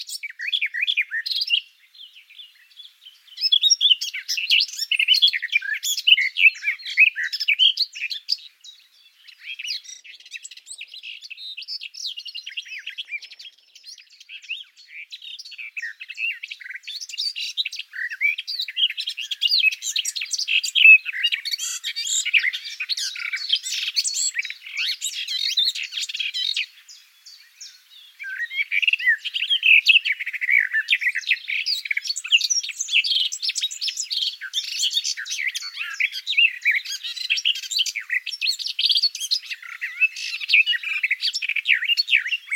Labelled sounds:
Garden Warbler (Sylvia borin)
- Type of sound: song
- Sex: male
- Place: Great Britain (near Bramley), Surrey, England, United Kingdom
- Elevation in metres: 110
- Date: 2020-05-02 06:20